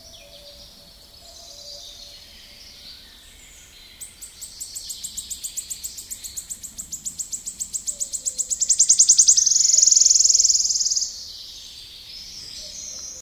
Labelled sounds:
Wood Warbler (Phylloscopus sibilatrix)
- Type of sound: song